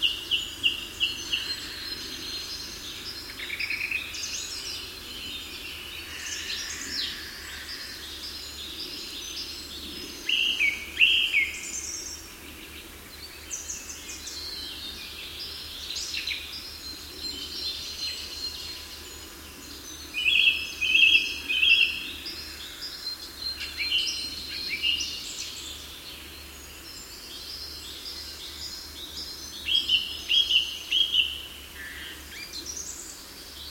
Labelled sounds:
Song Thrush (Turdus philomelos)
- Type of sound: song